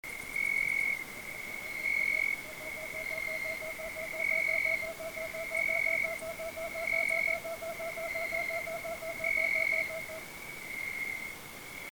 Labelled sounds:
Cloud-forest Screech Owl (Megascops marshalli)
- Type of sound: song
- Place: Apa Apa forest, ridgetop, Bolivia
- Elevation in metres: 2400
- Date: 2011-12-20